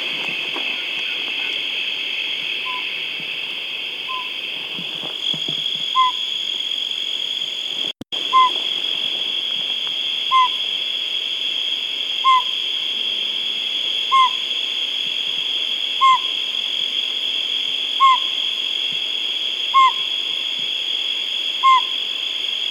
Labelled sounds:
Northern Pygmy Owl (Glaucidium californicum)